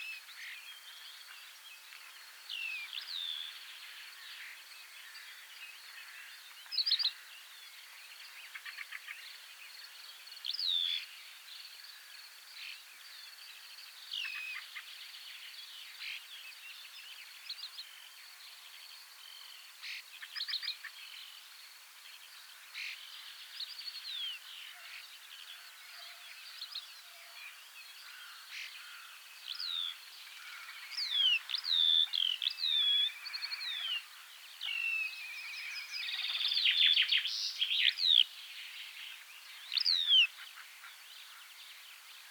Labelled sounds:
Eurasian Skylark (Alauda arvensis)